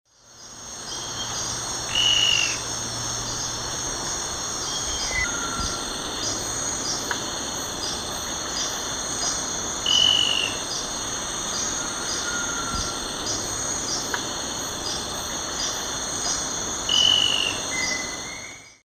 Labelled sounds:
Double-banded Pygmy Tyrant (Lophotriccus vitiosus)
- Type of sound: call
- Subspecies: affinis
- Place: Sucumbíos: 'La Selva Jungle Lodge', n bank Río Napo, Ecuador
- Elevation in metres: 220